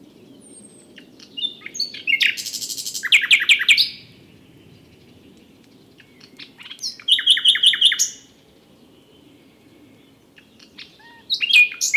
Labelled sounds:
Common Nightingale (Luscinia megarhynchos)
- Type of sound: song